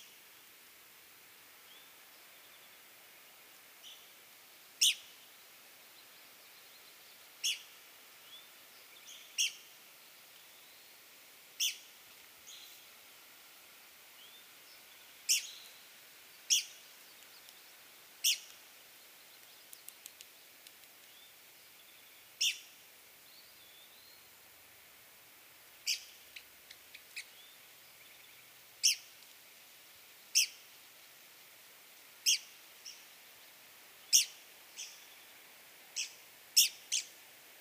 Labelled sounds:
Red-cockaded Woodpecker (Leuconotopicus borealis)